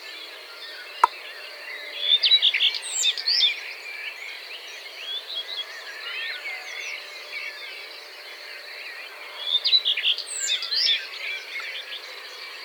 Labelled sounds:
Common Redstart (Phoenicurus phoenicurus)
- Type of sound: song